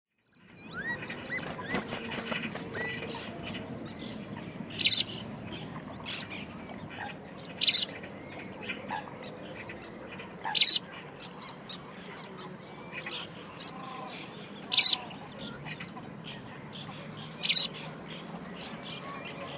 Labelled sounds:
White Wagtail (Motacilla alba)
- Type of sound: song
- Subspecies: alba
- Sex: male
- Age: adult
- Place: Gmina Cyców, łęczyński, Lubelskie, Poland
- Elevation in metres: 170
- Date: 2020-05-02 06:00